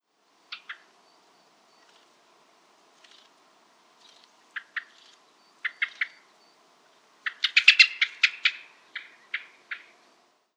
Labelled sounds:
Common Blackbird (Turdus merula)
- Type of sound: call
- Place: Baggböle, Umeå, Västerbottens län, Sweden
- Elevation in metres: 10
- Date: 2022-02-03 13:00